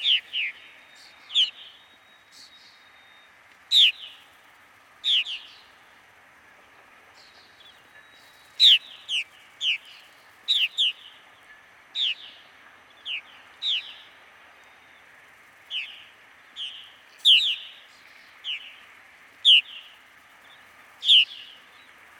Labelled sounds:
Purple Martin (Progne subis)
- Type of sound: flight call